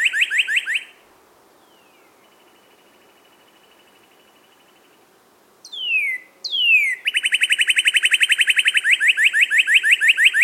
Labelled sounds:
Northern Cardinal (Cardinalis cardinalis)
- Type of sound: song